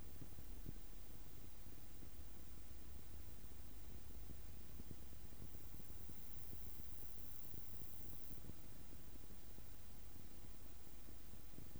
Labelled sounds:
Whitish Meadow Katydid (Conocephalus albescens)
- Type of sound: calling song
- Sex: male
- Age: adult
- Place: New South Wales, Sydney, Australia
- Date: 1983-01-17
- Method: studio recording
- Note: Filename: coal8207_125.wav; light: position-detection lamp?; recorder: Racal; microphone: B&K 1/2 (oder 1/4?); tape no.: R82-5; Tier in Drosophila-Glas singend